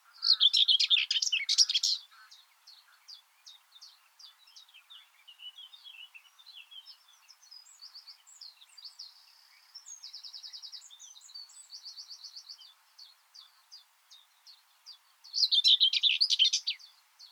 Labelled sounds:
Common Whitethroat (Curruca communis)
- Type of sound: song